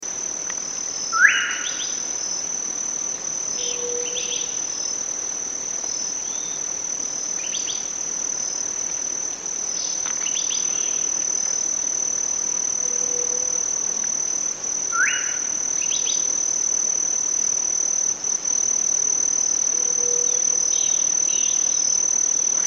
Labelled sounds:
Pale-browed Tinamou (Crypturellus transfasciatus)
- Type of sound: song
- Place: Reserva Militar Arenillas, El Oro, Ecuador
- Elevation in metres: 50
- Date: 2010-08-04 6:45